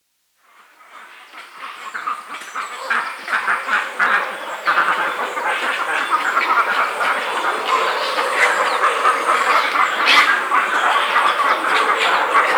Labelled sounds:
Boat-billed Heron (Cochlearius cochlearius)
- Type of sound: call
- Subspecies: cochlearius
- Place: Finca La Bretaña, Vereda Guaracuara, San Luis de Palenque, Casanare, Colombia
- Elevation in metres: 190
- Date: 2012-07-08 11:00
- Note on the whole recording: 100 aves en colonia reproductiva en bosque de galeria.Reference:OHMJPLCB2745